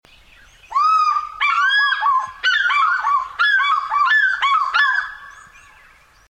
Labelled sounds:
African Fish Eagle (Haliaeetus vocifer)
- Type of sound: Call
- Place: Pafuri Picnic Area-Kruger, Limpopo, South Africa
- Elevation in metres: 200
- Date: 2009-12-23 12:20